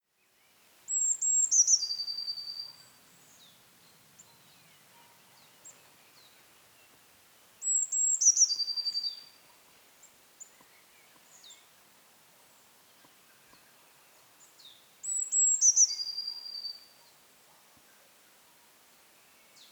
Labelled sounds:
Eurasian Blue Tit (Cyanistes caeruleus)
- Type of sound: song
- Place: Saint-Beauzile, Tarn, Occitanie, France
- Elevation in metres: 400
- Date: 2017-02-26 17:00